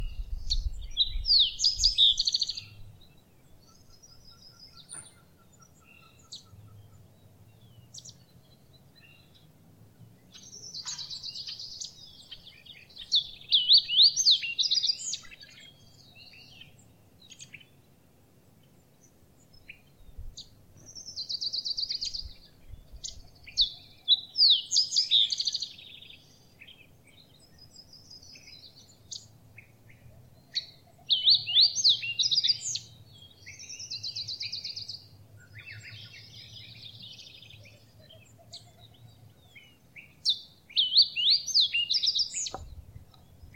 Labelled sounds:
Sooty Fox Sparrow (Passerella unalaschcensis)
- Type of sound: song
- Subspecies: sinuosa
- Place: Elmendorf Air Force Base, Anchorage, Alaska, United States
- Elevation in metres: 60
- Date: 2017-05-27 06:55
- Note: sinuosa 1 in photos